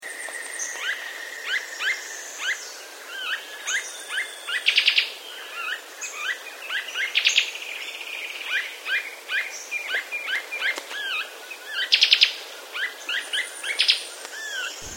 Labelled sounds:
Bluish-slate Antshrike (Thamnomanes schistogynus)
- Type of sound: call
- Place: Serranías Beu & Chepete, Pilón Lajas Biosphere R., La Paz, Bolivia
- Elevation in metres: 750
- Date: 1995-11-30 10:36